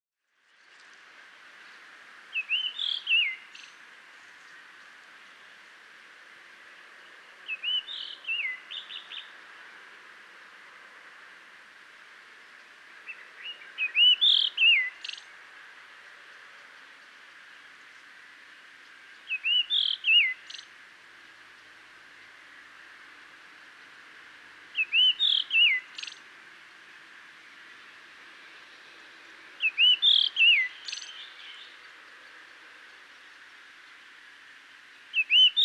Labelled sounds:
Kurrichane Thrush (Turdus libonyana)
- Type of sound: song
- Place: Mutanda Nature Lodge, North-Western province, Zambia
- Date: 2019-09-16 06:30